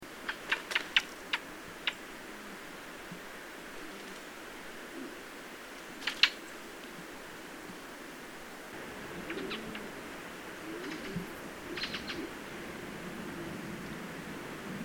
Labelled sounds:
Ring Ouzel (Turdus torquatus)
- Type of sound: call
- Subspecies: alpestris
- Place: Bukowe Berdo, Bieszczady, Poland
- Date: 2012-09-30 18:21
- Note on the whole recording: autumn call, 32.5s and 38.5 s sound of hostile beak claping